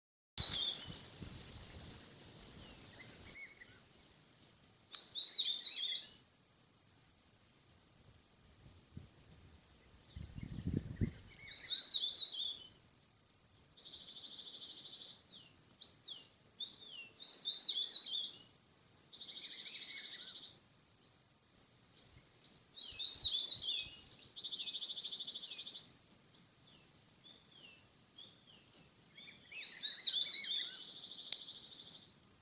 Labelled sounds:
Grey-throated Chat (Granatellus sallaei)
- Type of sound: song
- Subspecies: boucardi
- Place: Río Escondido, Calakmul Municipality, Campeche, Mexico
- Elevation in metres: 220
- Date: 2015-04-24 09:30